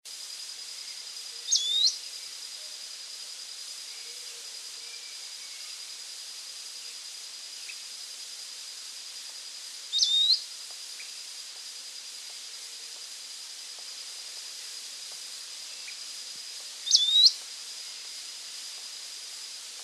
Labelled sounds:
Forest Elaenia (Myiopagis gaimardii)
- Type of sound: song
- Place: Caseara, Tocantins, Brazil
- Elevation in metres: 190
- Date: 1999-08-28 7:45
- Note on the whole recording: DCB 266-13D